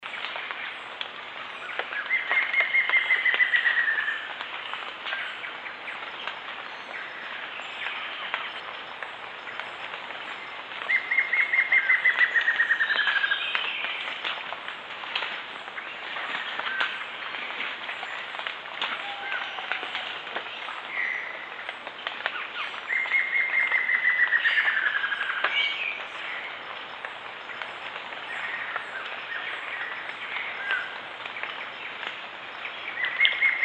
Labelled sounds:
Plain Antvireo (Dysithamnus mentalis)
- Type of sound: song
- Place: Serra do Ouro, Estação Ecológica de Murici, Murici, Alagoas, Brazil
- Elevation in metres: 480
- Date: 2002-10-13 6:16
- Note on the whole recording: DCB 432-6B